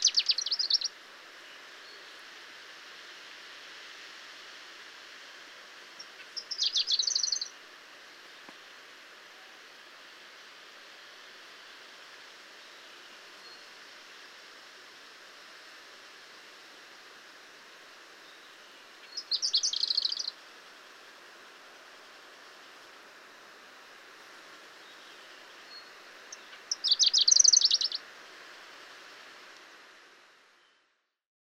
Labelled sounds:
Yellow-streaked Warbler (Phylloscopus armandii)
- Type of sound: song